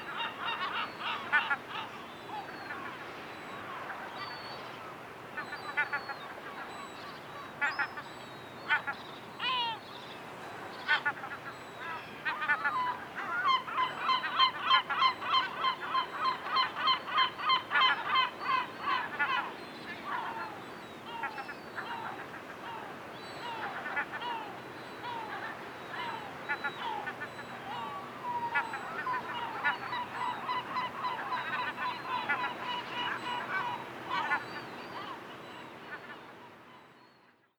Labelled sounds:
Yellow-legged Gull (Larus michahellis)